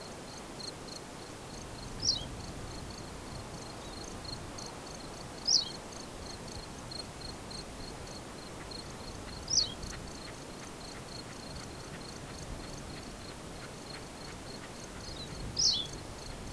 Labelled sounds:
Berthelot's Pipit (Anthus berthelotii)
- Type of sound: song